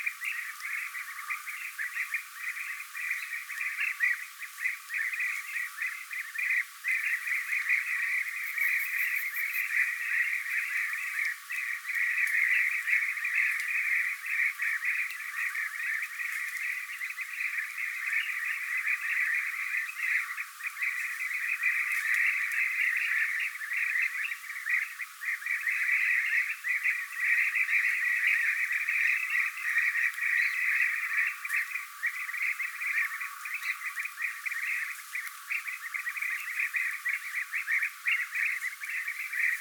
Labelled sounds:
European Bee-eater (Merops apiaster)
- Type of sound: flight call